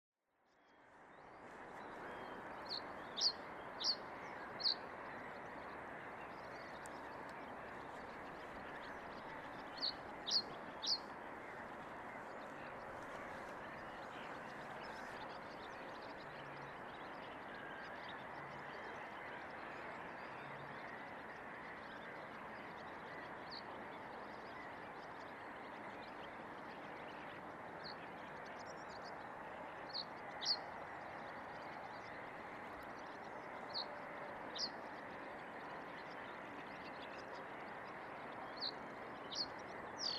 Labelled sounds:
Common Reed Bunting (Emberiza schoeniclus)
- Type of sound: song
- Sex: male
- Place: Dojlidy Ponds, Białystok, Podlaskie Voivodeship, Poland
- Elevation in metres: 140
- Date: 2017-04-29 09:30
- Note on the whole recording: habitat: reed bed in urban ponds